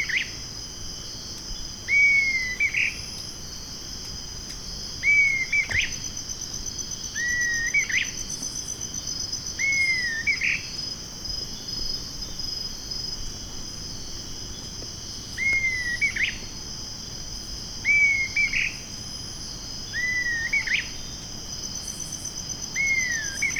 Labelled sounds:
Dusky-tailed Flatbill (Ramphotrigon fuscicauda)
- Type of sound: dawn song